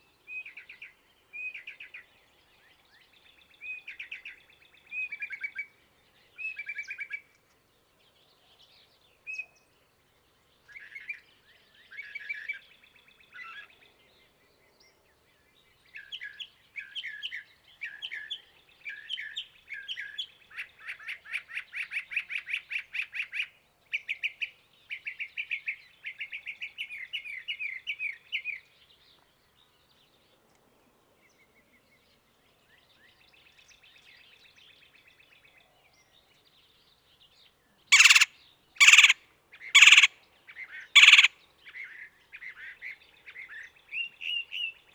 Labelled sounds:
Golden-fronted Woodpecker (Melanerpes aurifrons)